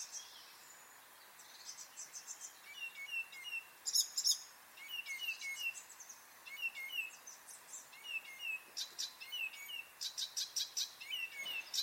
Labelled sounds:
Icterine Warbler (Hippolais icterina)
- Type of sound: song